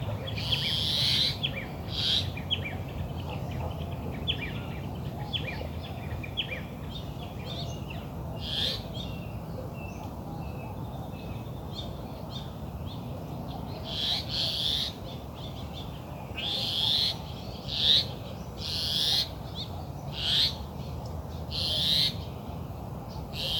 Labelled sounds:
Shining Flycatcher (Myiagra alecto)
- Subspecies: melvillensis
- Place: Charles Darwin University, Darwin Municipality, Northern Territory, Australia
- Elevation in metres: 10
- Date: 2021-05-05 08:12